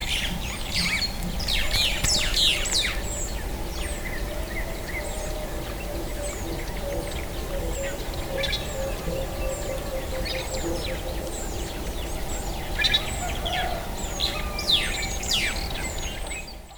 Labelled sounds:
White-browed Sparrow-Weaver (Plocepasser mahali)
- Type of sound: call, song
- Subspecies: pectoralis
- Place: Simonga, Livingstone, Southern, Zambia
- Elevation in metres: 900
- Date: 2013-03-06 06:30
- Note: Near colony